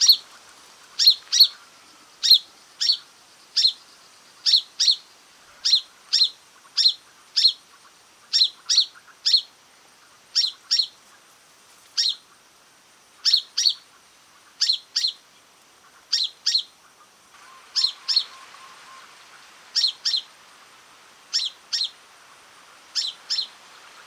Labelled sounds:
Brown-throated Sunbird (Anthreptes malacensis)
- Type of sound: song